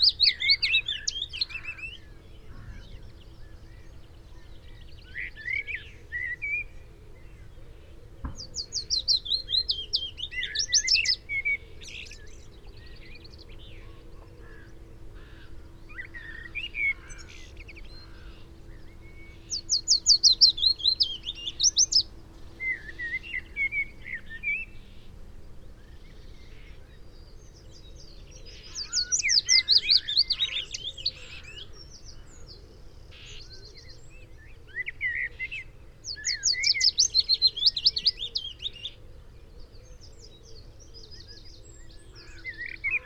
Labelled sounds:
Willow Warbler (Phylloscopus trochilus)
- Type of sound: song